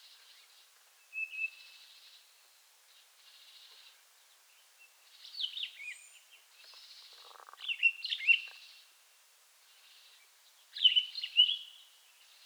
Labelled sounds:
Townsend's Solitaire (Myadestes townsendi)
- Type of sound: song